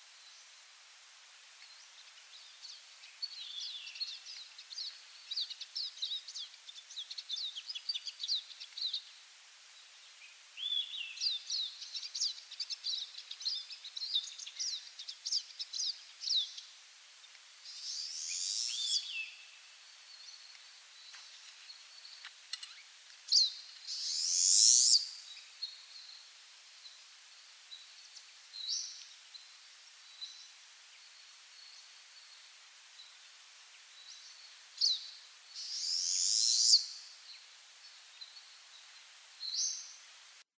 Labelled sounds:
Pine Siskin (Spinus pinus)